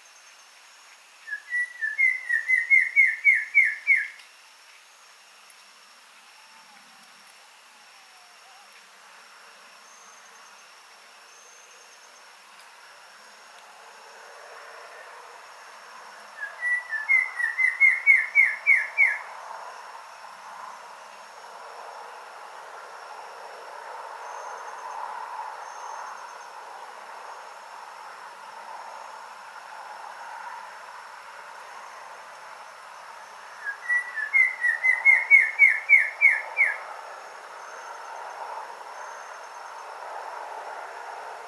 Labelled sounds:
White-browed Antpitta (Hylopezus ochroleucus)
- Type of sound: call